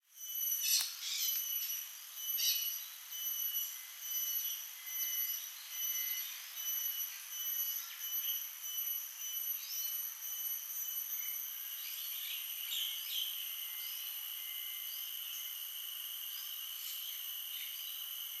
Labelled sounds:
Long-tailed Parakeet (Psittacula longicauda)
- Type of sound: call, flight call
- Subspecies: longicauda
- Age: juvenile
- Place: BirdLife International (Asia) Office, Singapore
- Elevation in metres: 10
- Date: 2022-05-20 17:00